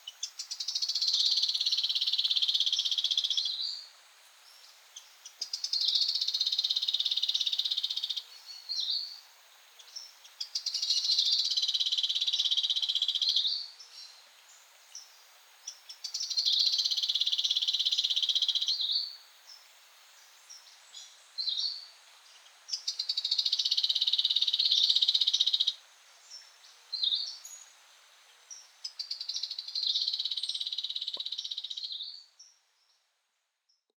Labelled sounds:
Trilling Gnatwren (Ramphocaenus melanurus)
- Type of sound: alarm call